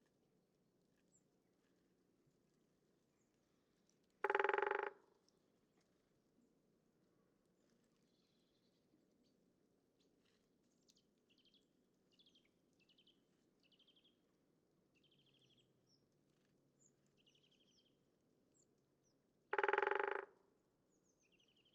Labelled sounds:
Great Spotted Woodpecker (Dendrocopos major)
- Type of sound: drumming